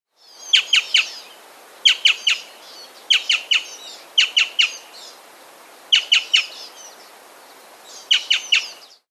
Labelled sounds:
Mariana Kingfisher (Todiramphus albicilla)
- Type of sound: call
- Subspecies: albicilla
- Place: Saipan, Northern Mariana Islands, Micronesia
- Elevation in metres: 0
- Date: 2008-07-02
- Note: this subsp. endemic to Marianas Islands